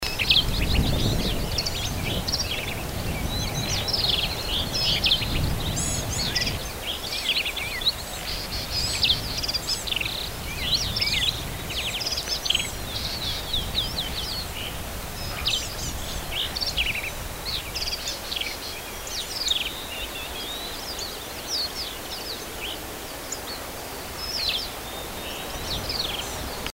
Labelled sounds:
Black-capped Vireo (Vireo atricapilla)
- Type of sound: song
- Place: Kerr Wildlife Management Area, Kerr County, Texas, United States
- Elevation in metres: 650
- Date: 2013-06-28 07:30